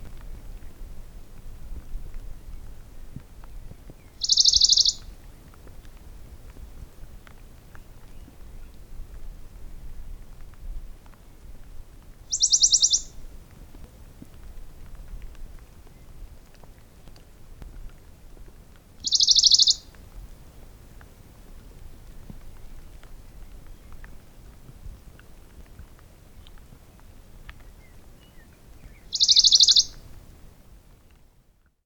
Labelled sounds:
Western Bonelli's Warbler (Phylloscopus bonelli)
- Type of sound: song